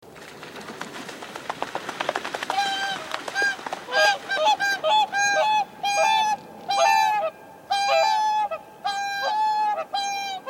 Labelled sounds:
Whooper Swan (Cygnus cygnus)
- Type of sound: call, song
- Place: Tallvarpen, Kaskinen, Finland
- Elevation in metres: 0
- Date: 2013-04-02 07:00